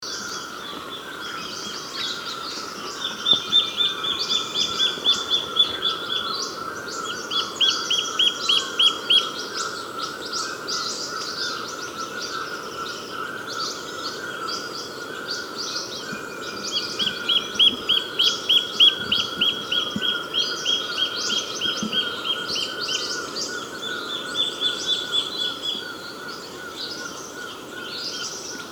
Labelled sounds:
Himalayan Cutia (Cutia nipalensis)
- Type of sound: call
- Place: Below Bompu Camp Eagles Nest at 1200 m, India
- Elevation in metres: 1300
- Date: 2019-04-23 14:00